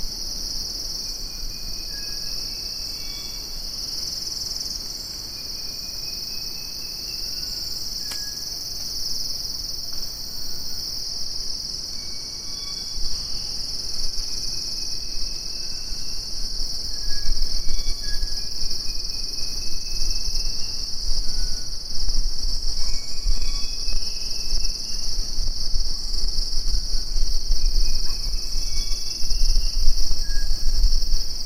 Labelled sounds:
Moluccan Drongo-Cuckoo (Surniculus musschenbroeki)
- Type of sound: song
- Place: East Morotai, Morotai Island, North Maluku, Indonesia
- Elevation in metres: 550
- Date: 2014-07-06 08:38